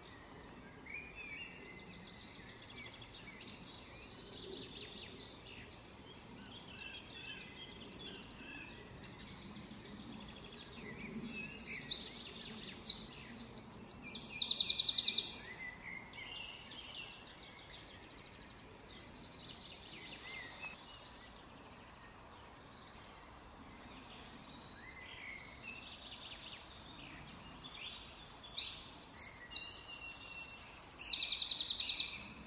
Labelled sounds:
Eurasian Wren (Troglodytes troglodytes)
- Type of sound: song